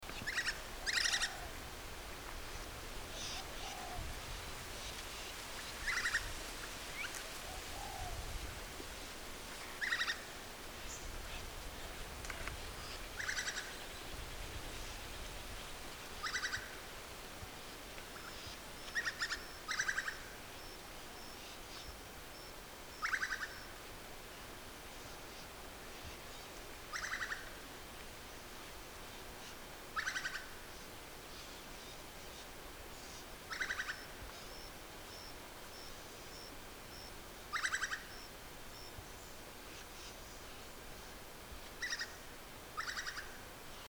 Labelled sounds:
Great Slaty Woodpecker (Mulleripicus pulverulentus)
- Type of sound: song
- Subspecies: harterti
- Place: Andong Bor Community Forest, Oddar Meanchey Province, Cambodia
- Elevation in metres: 60
- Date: 2010-11-06 16:30